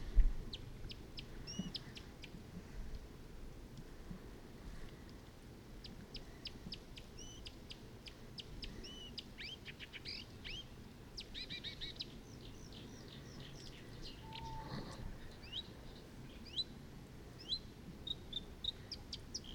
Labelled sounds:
Marsh Warbler (Acrocephalus palustris)
- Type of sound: song